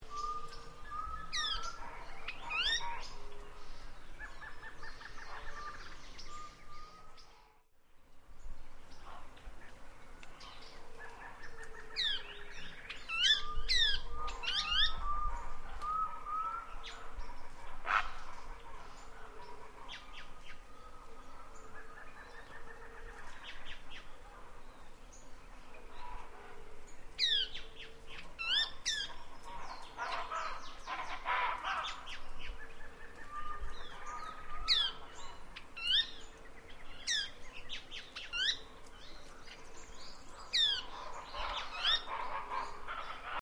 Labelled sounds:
White-lored Spinetail (Synallaxis albilora)
- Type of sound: song
- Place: Pantanal Wildlife Center, MT, Brazil
- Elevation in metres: 110
- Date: 2011-09-03 06:09
- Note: Typical, natural song. Habitat is tropical deciduous woodland